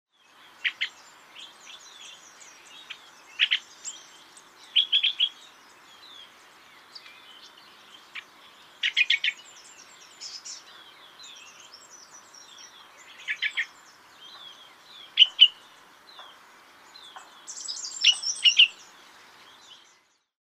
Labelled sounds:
Cape Bulbul (Pycnonotus capensis)
- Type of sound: call
- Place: Kirstenbosch Botanical Garden, Cape Town, Western Cape, South Africa
- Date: 2017-10-02 09:30